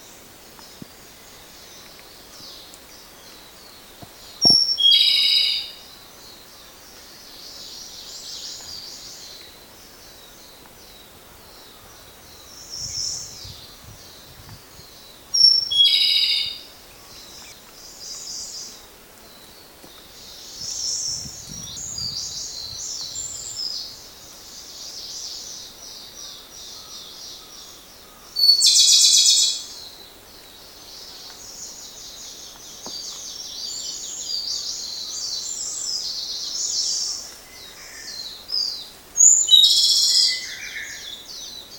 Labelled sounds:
Japanese Robin (Larvivora akahige)
- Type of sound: song